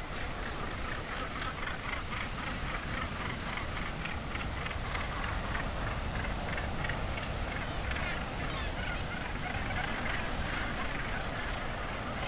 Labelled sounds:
Northern Gannet (Morus bassanus)